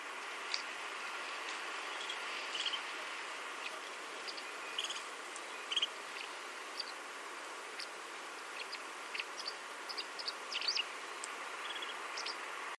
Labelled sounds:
Snow Bunting (Plectrophenax nivalis)
- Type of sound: call, flight call
- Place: Arrondissement de Saint-Brieuc (near Binic-Étables-sur-Mer), Côtes-d'Armor, Bretagne, France
- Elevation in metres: 10
- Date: 2023-01-18 09:30